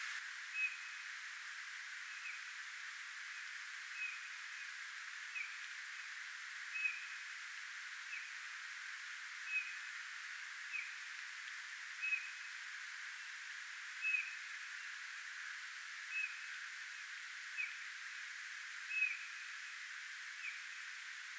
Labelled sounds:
Eurasian Bullfinch (Pyrrhula pyrrhula)
- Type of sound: call
- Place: Siebentischwald, Augsburg, Bavarian Swabia, Bavaria(katta 1), Germany
- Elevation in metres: 500
- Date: 2016-02-13 17:00